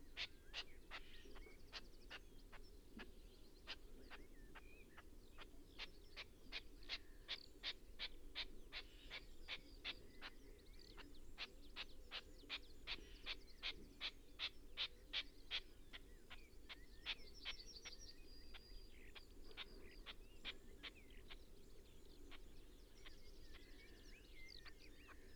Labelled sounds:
Red-legged Partridge (Alectoris rufa)
- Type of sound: call